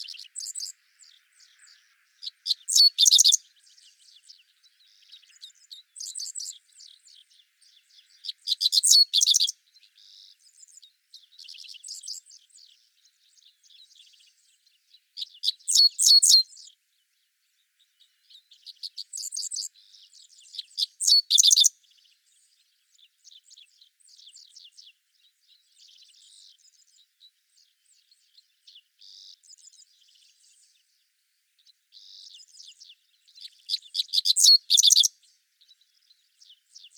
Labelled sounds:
Dickcissel (Spiza americana)
- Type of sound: song